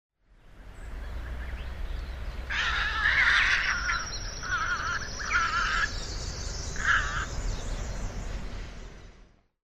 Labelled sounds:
White-faced Heron (Egretta novaehollandiae)
- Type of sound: call
- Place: Cloudy Bay road, Bruny, Tasmania, Australia
- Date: 2023-11-01 09:00